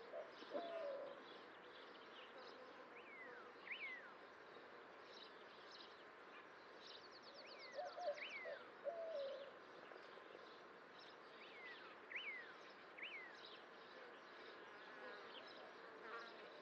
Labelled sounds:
Eurasian Collared Dove (Streptopelia decaocto)